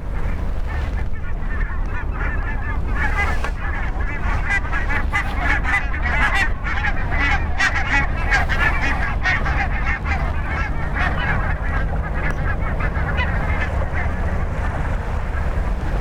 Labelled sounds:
Barnacle Goose (Branta leucopsis)
- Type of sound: flight call
- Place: Nummer Een, Nummer Een (near Hoofdplaat), Sluis, Zeeland, Netherlands
- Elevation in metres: 0
- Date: 2023-01-28 09:30